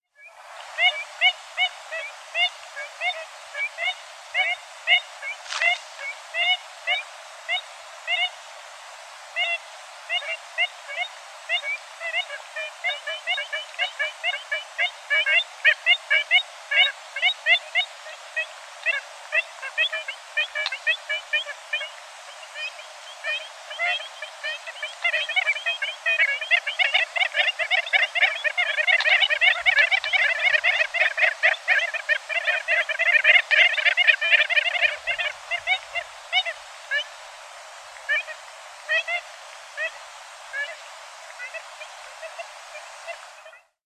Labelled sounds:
Andean Avocet (Recurvirostra andina)
- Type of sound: call
- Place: Chivay area, Peru
- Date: 2009-08-04 12:00
- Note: ID certainty 100%. (Archiv. tape 548 side A track 54 seq. A)